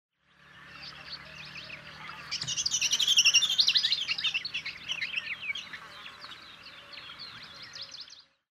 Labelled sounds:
Hunter's Sunbird (Chalcomitra hunteri)
- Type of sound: call
- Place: Near Lembeni, Kilimanjaro, Tanzania
- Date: 2019-10-31 09:30
- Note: Interaction calls of a pair near nest